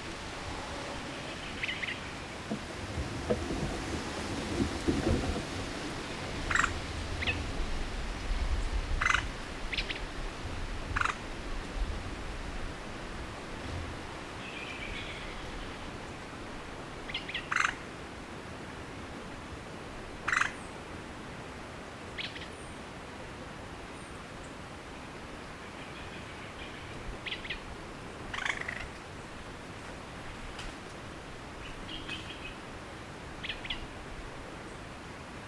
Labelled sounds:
Hispaniolan Woodpecker (Melanerpes striatus)
- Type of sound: call, song
- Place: Puerto Plata, Dominican Republic
- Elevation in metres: 60
- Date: 2015-01-24 12:00